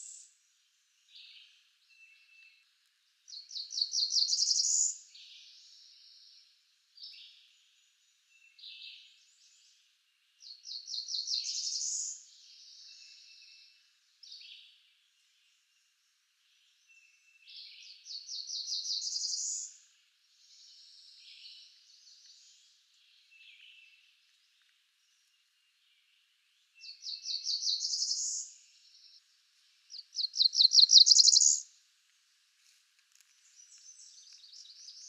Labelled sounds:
Cerulean Warbler (Setophaga cerulea)
- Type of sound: song